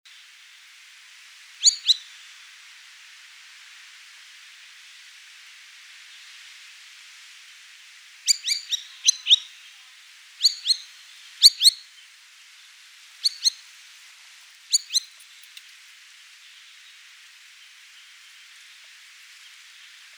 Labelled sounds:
Madagascar Pratincole (Glareola ocularis)
- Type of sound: call
- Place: Masoala National Park, Madagascar
- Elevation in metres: 20
- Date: 2012-10-31